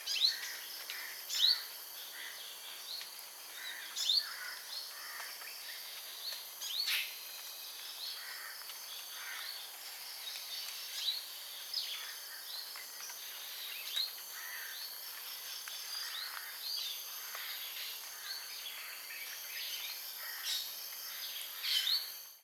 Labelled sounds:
Brown-throated Sunbird (Anthreptes malacensis)
- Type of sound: call